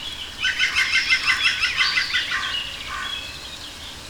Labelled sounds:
European Green Woodpecker (Picus viridis)
- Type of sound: song
- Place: Séméac, Hautes-Pyrénées, Occitanie, France
- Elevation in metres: 340
- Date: 2019-04-15 07:40